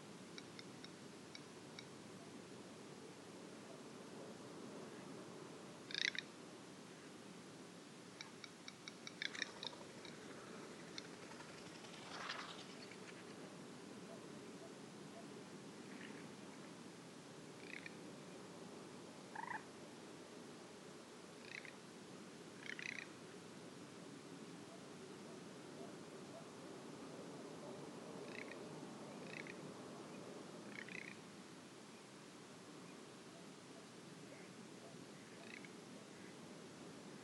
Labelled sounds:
Garganey (Spatula querquedula)
- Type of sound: nocturnal flight call